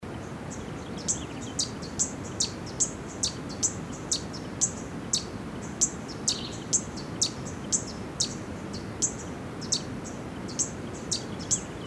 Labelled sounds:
White-vented Violetear (Colibri serrirostris)
- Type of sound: song
- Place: Salta: near Cascadas de Campo Quijano, RN 51, Argentina
- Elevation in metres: 1680
- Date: 2022-12-23 10:23
- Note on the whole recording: 2 or more birds singing from middle of canopy of bushy trees